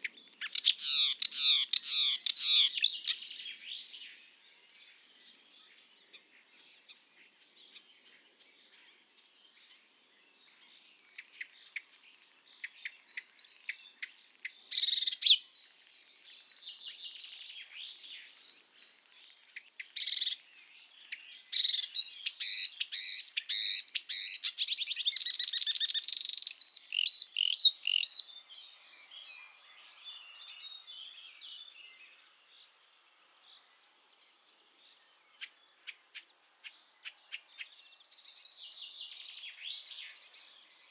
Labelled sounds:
Marsh Warbler (Acrocephalus palustris)
- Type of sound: song